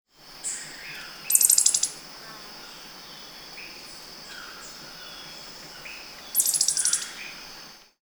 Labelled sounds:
Ornate Stipplethroat (Epinecrophylla ornata)
- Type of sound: call
- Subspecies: saturata
- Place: Wildsumaco, 5km NW Guagua Sumaco, Napo, Ecuador
- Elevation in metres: 1450
- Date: 2011-01-25 10:20
- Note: In primary forest. Natural vocalization